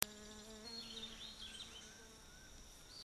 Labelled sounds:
Rufous-naped Greenlet (Pachysylvia semibrunnea)
- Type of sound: song
- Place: Santa Cecilia, Serrania de San Lucas, Colombia
- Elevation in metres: 1550
- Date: 2010-01-08 14:00
- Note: In a mixed species flock